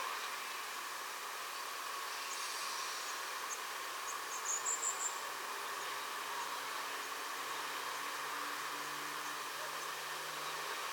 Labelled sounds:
Common Firecrest (Regulus ignicapilla)
- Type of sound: nocturnal flight call
- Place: Premià de Mar, Spain
- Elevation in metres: 0
- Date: 2022-10-30 01:30